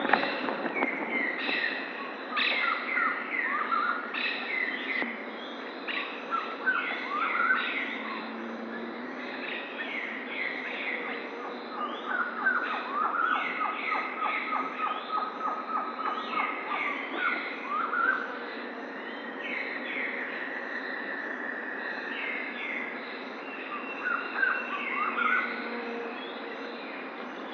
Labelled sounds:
Collared Puffbird (Bucco capensis)
- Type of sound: dawn song, song
- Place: North of Los Indios, Federico Roman, Pando Department, Bolivia
- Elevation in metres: 150
- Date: 2021-08-28 06:38
- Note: Peter Boesman gave the hint that it is probably Collared Puffbird. Used this tape for playback but bird did not respond to it